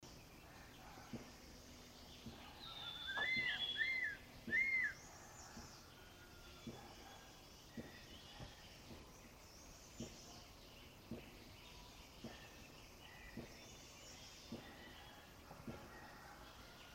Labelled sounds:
Crested Serpent Eagle (Spilornis cheela)
- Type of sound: call
- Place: Algarah, Darjeeling, West Bengal, India
- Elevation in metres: 1900
- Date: 2017-05-14 10:08